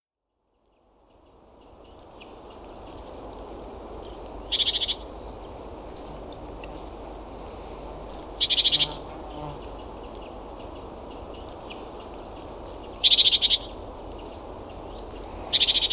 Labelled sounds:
Great Tit (Parus major)
- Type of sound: call
- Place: Sila National Park (near Longobucco), Provincia di Cosenza, Calabria, Italy
- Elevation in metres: 1400
- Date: 2021-08-02 17:42